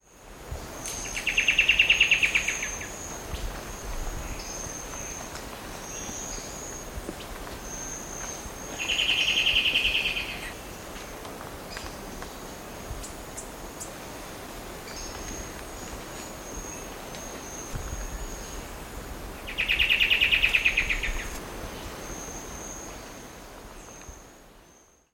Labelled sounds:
Roraiman Antwren (Herpsilochmus roraimae)
- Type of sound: song
- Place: La Escalera, Bolívar, Venezuela
- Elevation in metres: 1400
- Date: 2015-02-11 10:00